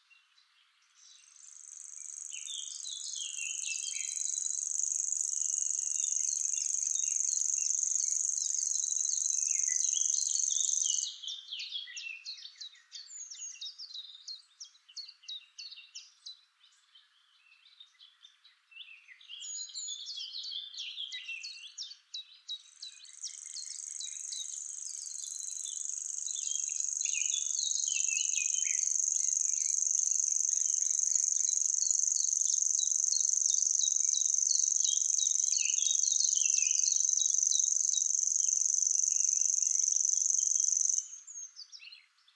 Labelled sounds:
Common Grasshopper Warbler (Locustella naevia)
- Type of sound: song